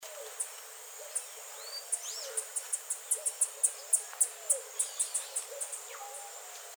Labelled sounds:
Masked Tanager (Stilpnia nigrocincta)
- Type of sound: call, song
- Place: Solano, Caquetá, Colombia
- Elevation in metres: 200
- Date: 2020-12-14 10:30